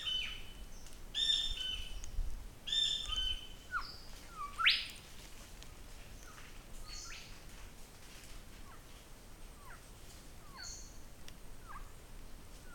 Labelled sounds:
Mangrove Golden Whistler (Pachycephala melanura)
- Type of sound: song